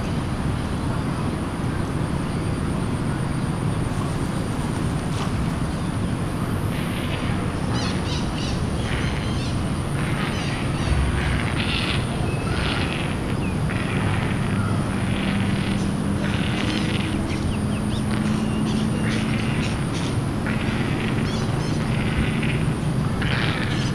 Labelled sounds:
Milky Stork (Mycteria cinerea)
- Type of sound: call